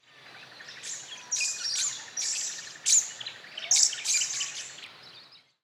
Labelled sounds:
Little Lorikeet (Parvipsitta pusilla)
- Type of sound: flight call
- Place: Emu Creek Campsite, Benarkin State Forest, Queensland, Australia
- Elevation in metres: 170
- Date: 2018-09-12 08:00